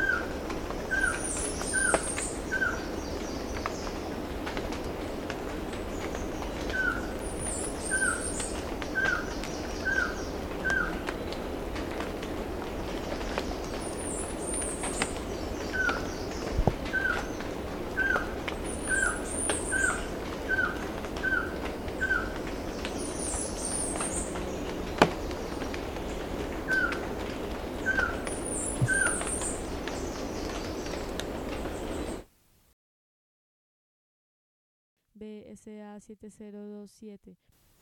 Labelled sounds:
Masked Trogon (Trogon personatus)